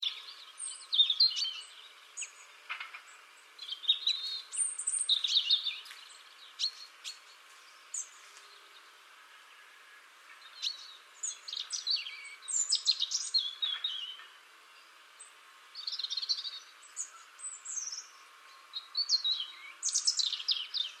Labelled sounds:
European Robin (Erithacus rubecula)
- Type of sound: song
- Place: Brains, Loire-Atlantique, Pays de la Loire, France
- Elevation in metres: 10
- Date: 2017-11-10 11:00